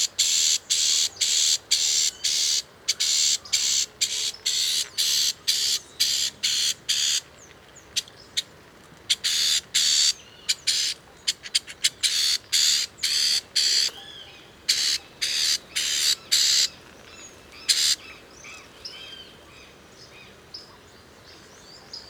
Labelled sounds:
Long-billed Wren (Cantorchilus longirostris)
- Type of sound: call
- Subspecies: bahiae
- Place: Esperança, Esperança, Paraíba, Brazil
- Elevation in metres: 650
- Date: 2023-03-13 07:30